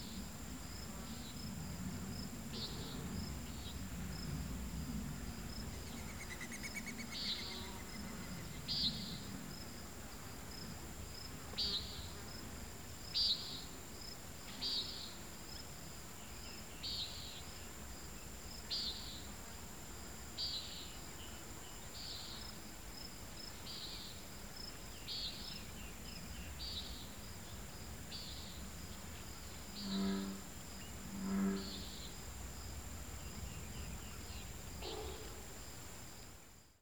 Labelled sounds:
Common Nighthawk (Chordeiles minor)
- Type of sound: flight call